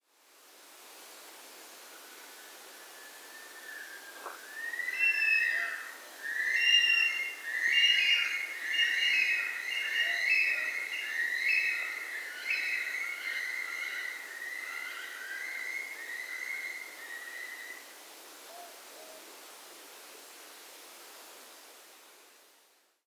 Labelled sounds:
Bush Stone-curlew (Burhinus grallarius)
- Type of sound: call
- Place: Musgrave Roadhouse, Queensland, Australia
- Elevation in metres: 80
- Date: 2013-07-26 03:00
- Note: Recorded from the tent at Mushgrave Roadhouse, Cape York. Recorded with HTC One V smartphone, hence the rather poor recording. Recording modified: high-pass filter (< 300 Hz), noise removal (12 dB), amplifying